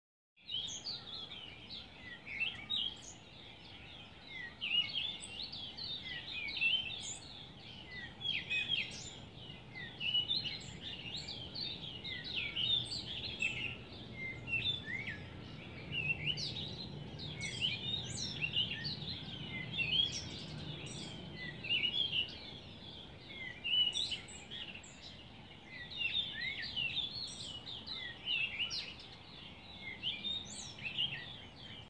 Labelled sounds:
Cape Robin-Chat (Cossypha caffra)
- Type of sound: song
- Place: East Rand (near Kempton Park), East Rand, Gauteng, South Africa
- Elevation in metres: 1700
- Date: 2018-10-03 05:30